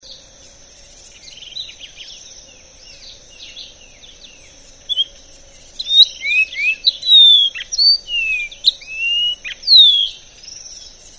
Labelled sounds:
Epaulet Oriole (Icterus cayanensis)
- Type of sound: song
- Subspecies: chrysocephalus
- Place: Iracema Falls, Presidente Figuereido, AM, Brazil
- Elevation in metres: 130
- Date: 2006-08-06 9:10